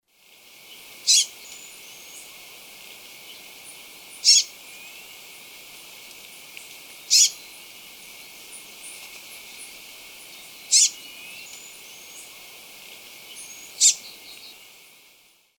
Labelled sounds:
Yellow-bellied Seedeater (Sporophila nigricollis)
- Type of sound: call, calls
- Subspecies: olivacea
- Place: Pichincha: Tandayapa ridge 3 km SSW Tandayapa, Ecuador
- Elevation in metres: 2000